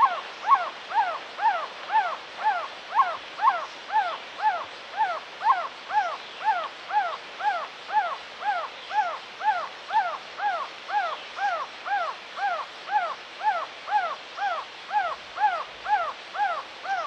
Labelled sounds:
Black-tailed Trogon (Trogon melanurus)
- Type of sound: song